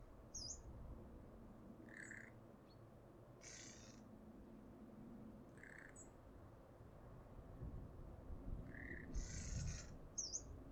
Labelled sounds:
Yellow-browed Warbler (Phylloscopus inornatus)
- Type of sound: call
- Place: Arrondissement de Rouen (near La Londe), Seine-Maritime, Normandie, France
- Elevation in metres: 130
- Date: 2020-10-30 08:00